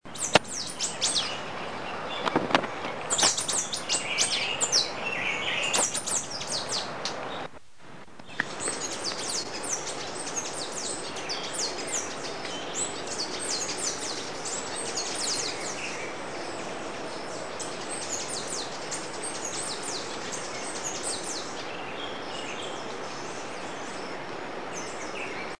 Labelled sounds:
Bicolored Conebill (Conirostrum bicolor)
- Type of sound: call, song
- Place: Recife, state of Pernambuco, Brazil
- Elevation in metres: 0
- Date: 2004-12-18 08:00
- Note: undergrowth, in mangrove. Two or more individuals